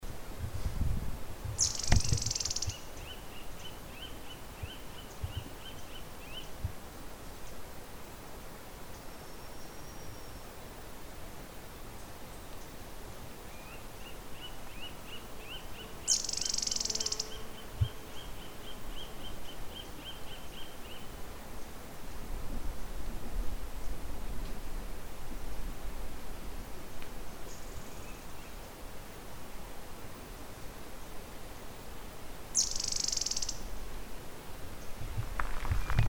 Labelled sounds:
Cinnamon Flycatcher (Pyrrhomyias cinnamomeus)
- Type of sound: song
- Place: Cortegana, Celendín, Cajamarca, Peru
- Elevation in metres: 2600
- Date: 2016-11-23 08:00